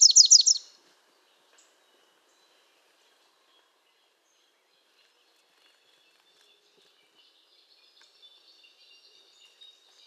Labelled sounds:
Slate-throated Whitestart (Myioborus miniatus)
- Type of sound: song